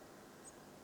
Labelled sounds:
European Robin (Erithacus rubecula)
- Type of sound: flight call, nocturnal flight call
- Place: Wijk bij Duurstede, Utrecht, Netherlands
- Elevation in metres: 4
- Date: 2020-04-08 00:49